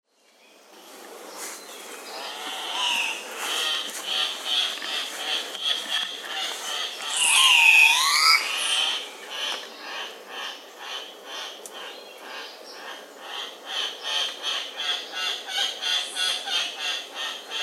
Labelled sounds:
Andean Cock-of-the-rock (Rupicola peruvianus)
- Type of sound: song
- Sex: male
- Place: Reserva Las Tangaras, Mindo, Pichincha, Ecuador
- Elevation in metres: 1400
- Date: 2013-12-17 06:07
- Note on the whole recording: Three or four males displaying at the lek. Habitat: primary forest